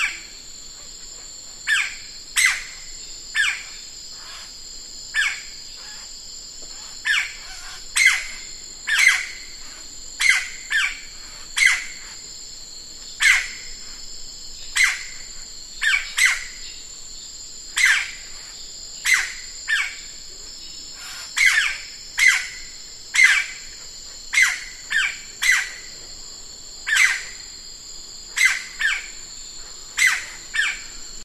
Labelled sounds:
White-bellied Woodpecker (Dryocopus javensis)
- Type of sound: call